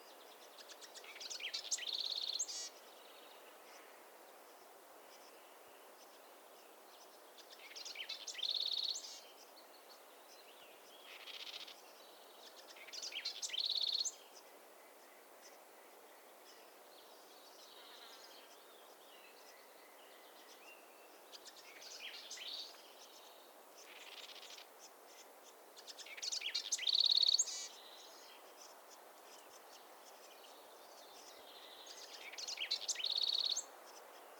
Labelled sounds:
House Wren (Troglodytes aedon)